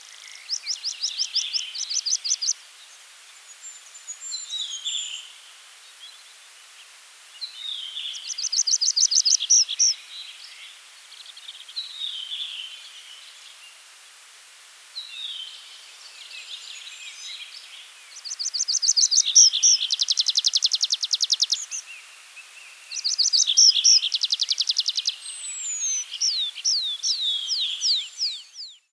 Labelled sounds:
Tree Pipit (Anthus trivialis)
- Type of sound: song